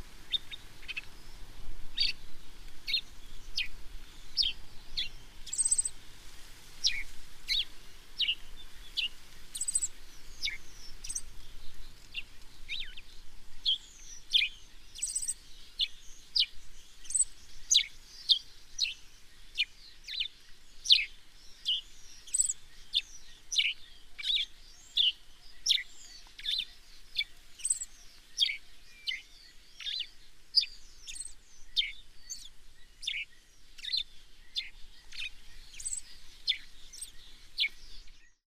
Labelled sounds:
Northern Grey-headed Sparrow (Passer griseus)